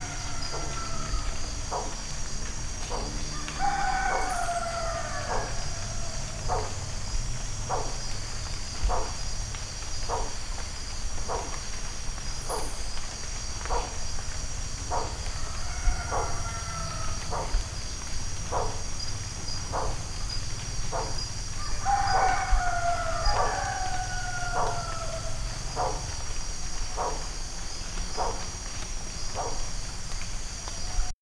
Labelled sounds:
Wallace's Scops Owl (Otus silvicola)
- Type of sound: song
- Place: Kisol, Indonesia
- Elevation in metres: 160
- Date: 2016-10-26 04:30